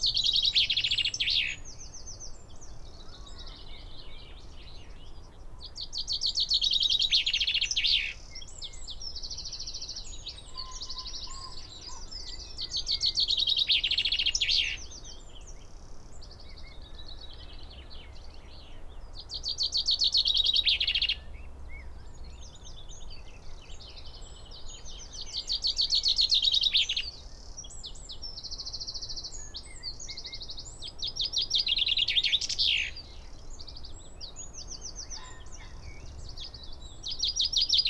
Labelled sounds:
Common Chaffinch (Fringilla coelebs)
- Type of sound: song